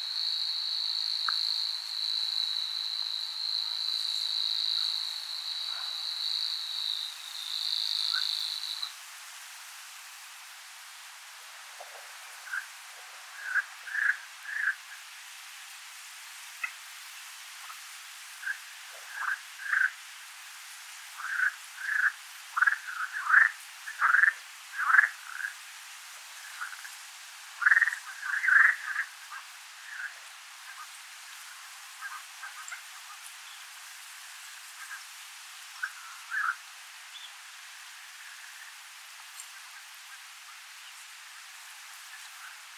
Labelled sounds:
Savi's Warbler (Locustella luscinioides)
- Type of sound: song